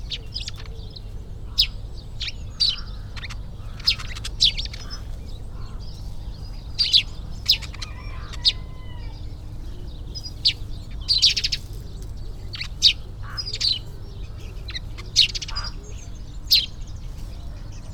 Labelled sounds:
Eurasian Tree Sparrow (Passer montanus)
- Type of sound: call